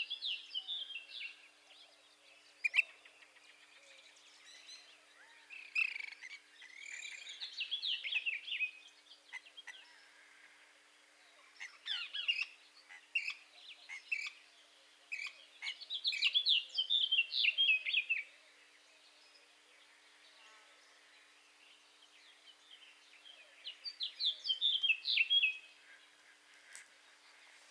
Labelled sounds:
Ash-throated Flycatcher (Myiarchus cinerascens)
- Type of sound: call